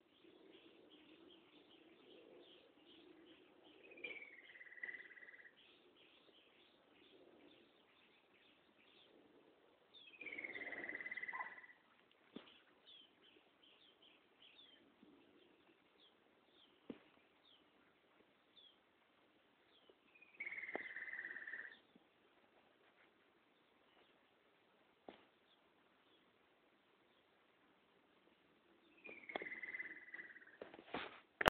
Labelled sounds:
Olive Bushshrike (Chlorophoneus olivaceus)
- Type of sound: call, song
- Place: Mbombela (near Nelspruit), Ehlanzeni, Mpumalanga, South Africa
- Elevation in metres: 850
- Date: 2013-09-21 11:30
- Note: Any ideas?